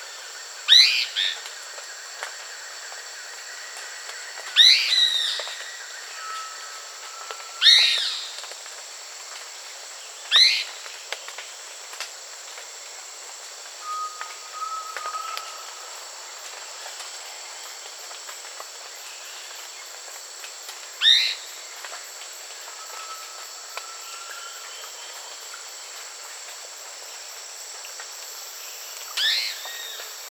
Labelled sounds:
Lesser Kiskadee (Philohydor lictor)
- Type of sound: call